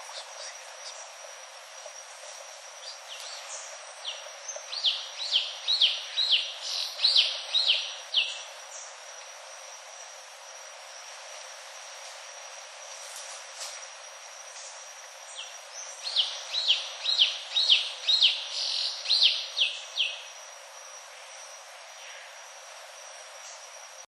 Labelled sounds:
Yellow-green Grosbeak (Caryothraustes canadensis)
- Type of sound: song